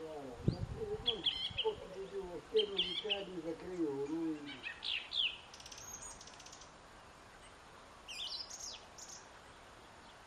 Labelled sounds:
Song Thrush (Turdus philomelos)
- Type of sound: song